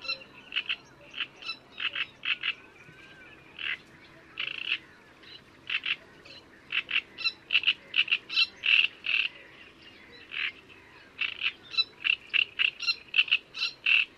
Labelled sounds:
Great Reed Warbler (Acrocephalus arundinaceus)
- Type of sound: song